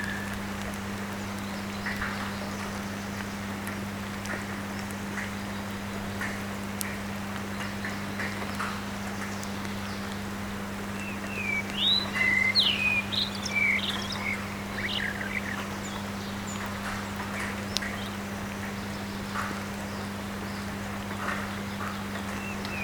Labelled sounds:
White-throated Rock Thrush (Monticola gularis)
- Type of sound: song